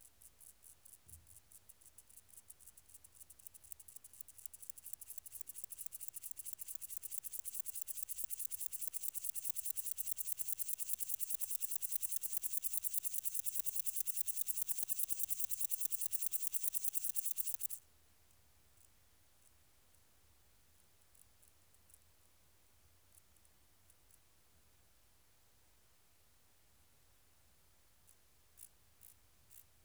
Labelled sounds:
Chorthippus apricarius
- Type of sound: courtship song